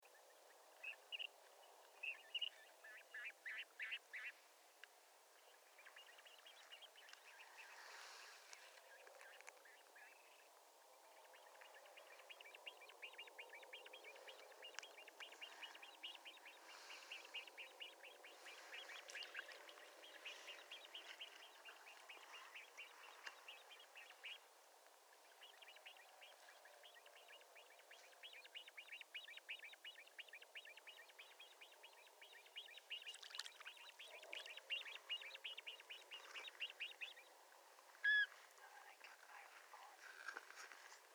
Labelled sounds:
Western Grebe (Aechmophorus occidentalis)
- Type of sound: begging call, call
- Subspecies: occidentalis
- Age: adult, juvenile
- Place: Elephant Butte Lake, Sierra County, New Mexico, United States
- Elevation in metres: 1300
- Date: 2022-11-21 09:19
- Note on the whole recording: start of a series of long recording of multiple birds, the long chip series apparently begging by a long-since "matured" juvenile that never got anything from another bird, but made repeated long (up to 15 or 20 m) paddles toward other grebes, uttering these calls, neck outstretched, close to the level of the water, body low in the water, but feet up at the surface, visibly paddling, breaking the surface with ripples; a long recording, with many interval altered as I followed the calling bird; the other birds being approached, perhaps principally a couple of birds, periodically made standard advertising songs, but did not rally seem to engage with the young bird, or any others in a big way (no rushes); interval shortened at 2:47, 4:24; occasional Clark's calls, but this is almost entirely Western, certainly long begging chip series; quality varies A to C, progressively better after 3:30, one good example after 6:52, another also with adult calls after 8:30 to 9:40; shortened at 10:59, some scattered good advertising calls of adults as well as begging calls